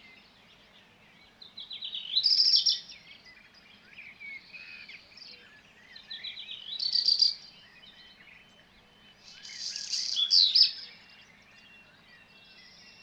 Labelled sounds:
Black Redstart (Phoenicurus ochruros)
- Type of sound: song